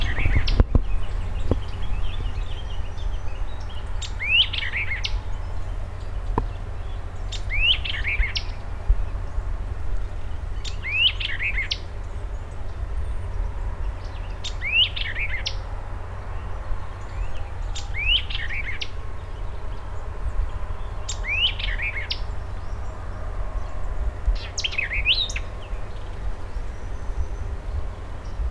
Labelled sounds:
White-eyed Vireo (Vireo griseus)
- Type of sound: song
- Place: Peveto Woods, Cameron Parish, LA, United States
- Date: 2024-03-10 08:30
- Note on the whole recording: Unmodified recording. Some machinery noise in background. Bird moved to several locations as it sang. Peveto Woods is a small patch of native vegetation including trees just off the beach, which attracts many species of birds